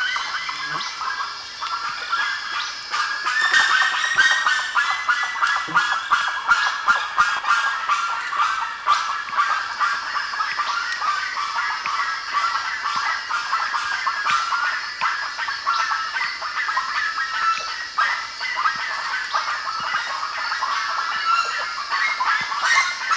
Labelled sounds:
Cauca Guan (Penelope perspicax)
- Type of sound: alarm call